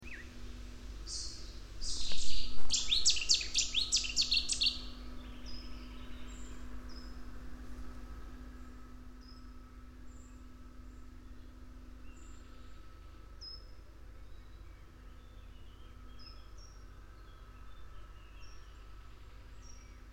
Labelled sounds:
Cetti's Warbler (Cettia cetti)
- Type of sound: song
- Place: Pouzols, Hérault, Languedoc-Roussillon, France
- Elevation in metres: 40
- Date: 2013-05-20 08:00